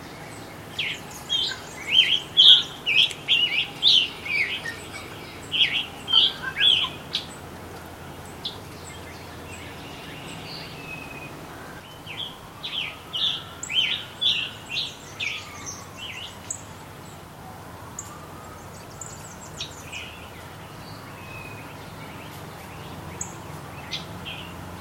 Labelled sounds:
Scarlet Tanager (Piranga olivacea)
- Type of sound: song
- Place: Knoxville, Tennessee, United States
- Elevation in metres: 300
- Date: 2014-05-02 09:30